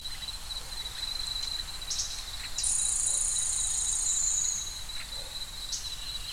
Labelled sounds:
White-barred Piculet (Picumnus cirratus)
- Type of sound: song
- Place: Angra dos Reis, Rio de Janeiro, Brazil
- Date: 2004-07-26 07:00
- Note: ID certainty 100%. (Archiv. tape 324 side B track 6 seq. B)